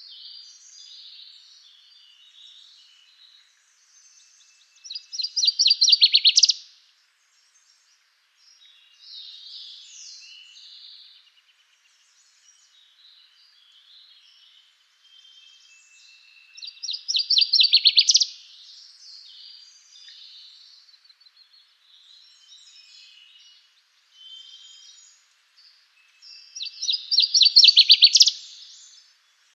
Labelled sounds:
Northern Waterthrush (Parkesia noveboracensis)
- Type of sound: song